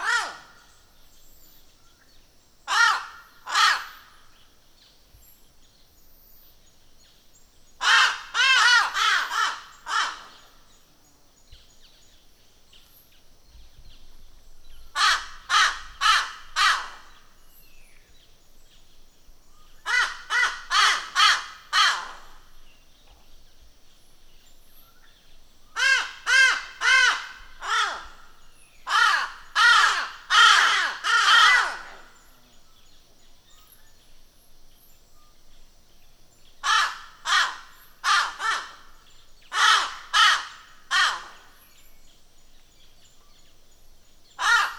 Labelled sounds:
White-billed Crow (Corvus woodfordi)
- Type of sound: call